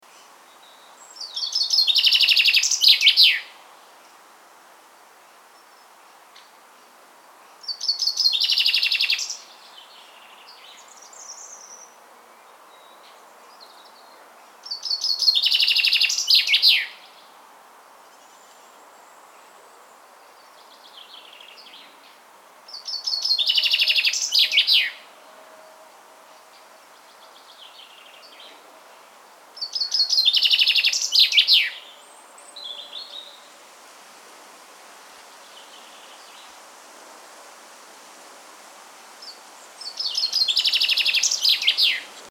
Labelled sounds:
Common Chaffinch (Fringilla coelebs)
- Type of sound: song
- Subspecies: gengleri
- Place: Ashdown Forest (near Friends carpark ), East Sussex, England, United Kingdom
- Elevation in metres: 170
- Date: 2016-06-13 12:38